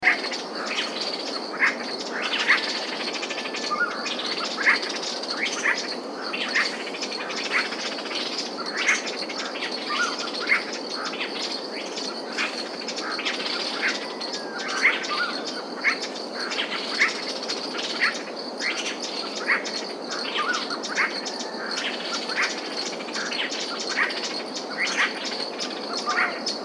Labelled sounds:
White-hooded Babbler (Gampsorhynchus rufulus)
- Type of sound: call
- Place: Mishmi, nr Chidu (km10-12), Arunachal Pradesh, India
- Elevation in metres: 650
- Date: 2013-04-07 07:35
- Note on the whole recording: Small flock with other bamboo specialists. Same birds as on XC157728, XC157729, XC157730